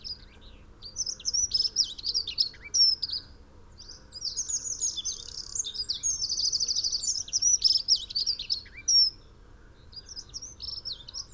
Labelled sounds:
Dunnock (Prunella modularis)
- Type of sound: song
- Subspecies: modularis
- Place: Great Britain (near Helperthorpe), North Yorkshire, England, United Kingdom
- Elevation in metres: 80
- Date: 2019-03-22 06:22